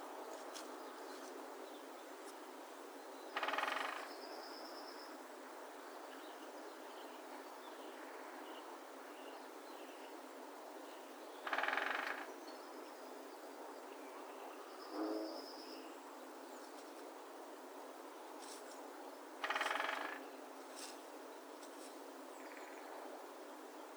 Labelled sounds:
Lesser Spotted Woodpecker (Dryobates minor)
- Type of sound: drumming